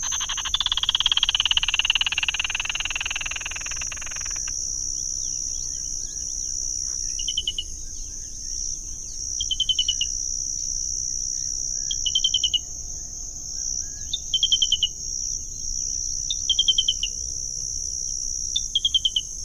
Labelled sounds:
Grey-breasted Crake (Laterallus exilis)
- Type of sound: call, song
- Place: Minatitlán, Minatitlán, Veracruz, Mexico
- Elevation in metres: 10
- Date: 2015-07-02 08:00